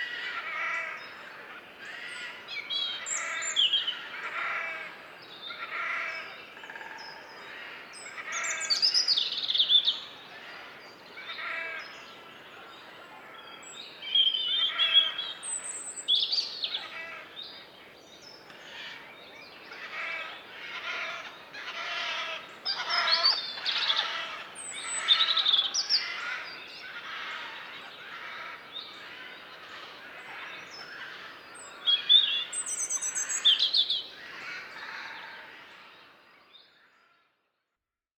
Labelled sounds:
Eurasian Jay (Garrulus glandarius)
- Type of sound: call